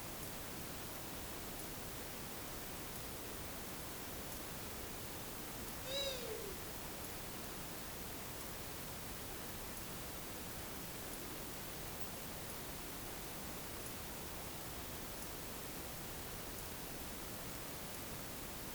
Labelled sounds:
Long-eared Owl (Asio otus)
- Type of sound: song